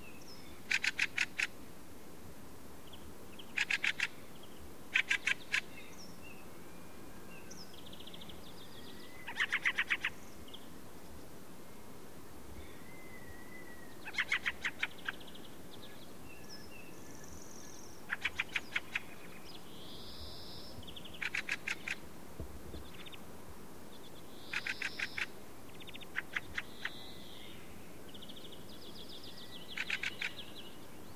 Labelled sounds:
Fieldfare (Turdus pilaris)
- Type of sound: Song